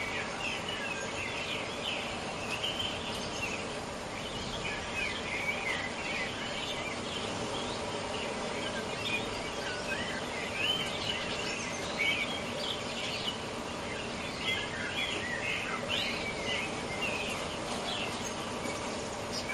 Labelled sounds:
Song Thrush (Turdus philomelos)
- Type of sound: song